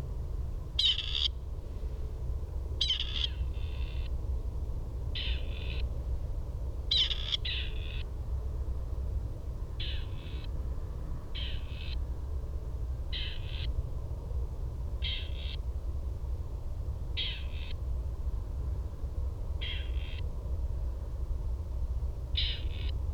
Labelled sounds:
Grey Partridge (Perdix perdix)
- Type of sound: call